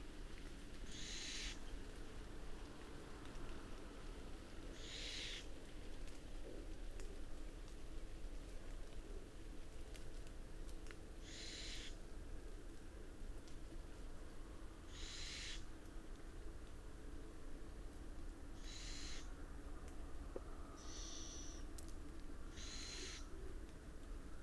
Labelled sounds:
Little Owl (Athene noctua)
- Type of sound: call